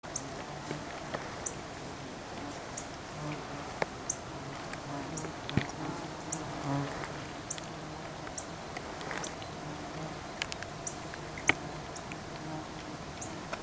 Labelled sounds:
Little Bunting (Emberiza pusilla)
- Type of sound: alarm call
- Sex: female
- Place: Momskiy Natsional'nyy Ulus, Sakha Republic, Russian Federation
- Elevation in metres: 420
- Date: 2021-06-18 09:30